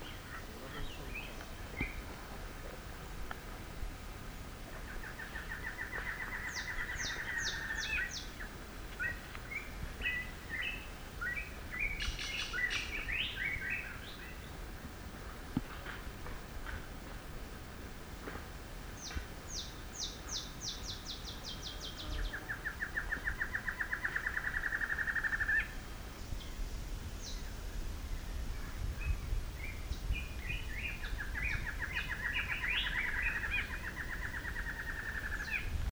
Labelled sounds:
Barred Antshrike (Thamnophilus doliatus)
- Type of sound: song